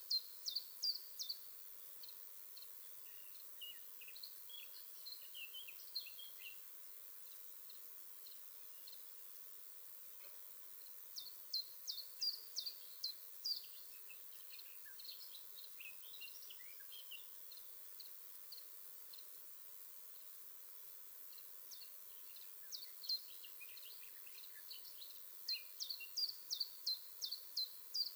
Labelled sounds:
Common Chiffchaff (Phylloscopus collybita)